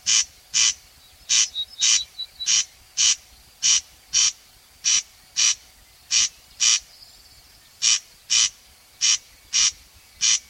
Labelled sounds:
Corn Crake (Crex crex)
- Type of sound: song